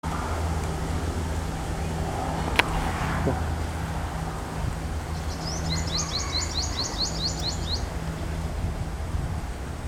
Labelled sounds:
Olive-backed Sunbird (Cinnyris jugularis)
- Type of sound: song
- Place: Tambon Nong Kae, Amphoe Hua Hin, Chang Wat Prachuap Khiri Khan, Thailand
- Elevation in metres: 70
- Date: 2016-01-26 08:00